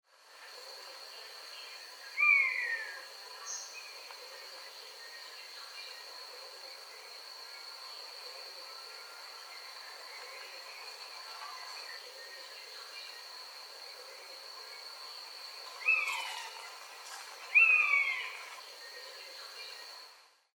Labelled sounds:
Mountain Buzzard (Buteo oreophilus)
- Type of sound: flight call
- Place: Mubwindi trail, Ruhija, Bwindi Impenetrable Forest, Uganda
- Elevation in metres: 2200
- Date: 2015-02-27 09:30